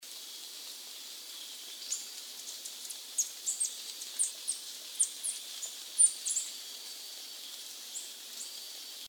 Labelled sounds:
Golden Tanager (Tangara arthus)
- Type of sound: call
- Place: Reserva Las Tangaras, Mindo, Pichincha, Ecuador
- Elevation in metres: 1400
- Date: 2013-12-09 17:31